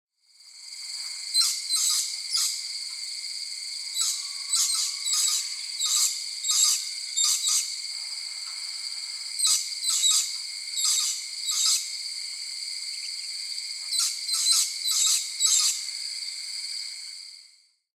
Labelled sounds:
Scaly-breasted Lorikeet (Trichoglossus chlorolepidotus)
- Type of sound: call
- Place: Julatten, Mareeba Shire, Queensland, Australia
- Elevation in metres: 460
- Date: 2020-01-15 18:00